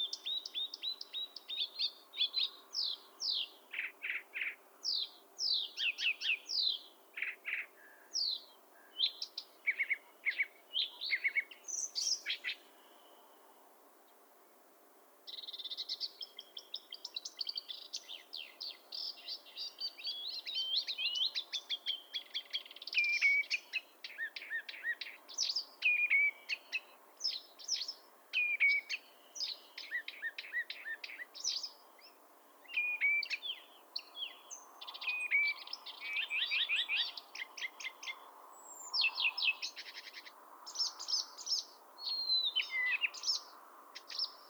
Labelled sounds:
Blyth's Reed Warbler (Acrocephalus dumetorum)
- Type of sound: song